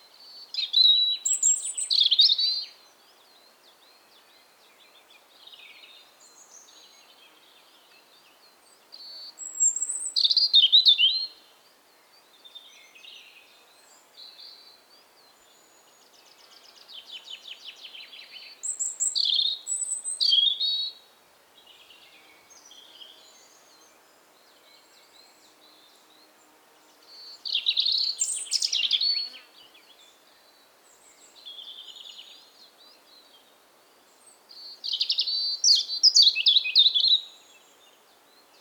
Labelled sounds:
European Robin (Erithacus rubecula)
- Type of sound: song